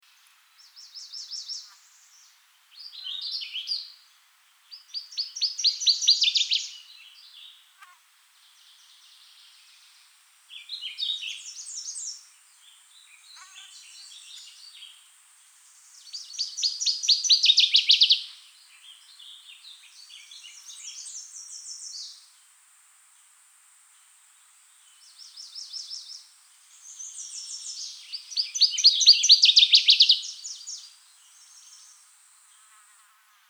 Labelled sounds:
Northern Waterthrush (Parkesia noveboracensis)
- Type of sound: song
- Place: Prince George, Fraser-Fort George, British Columbia, Canada
- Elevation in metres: 600
- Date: 2019-05-28 15:30
- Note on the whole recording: HIgh pass filtered to remove background hum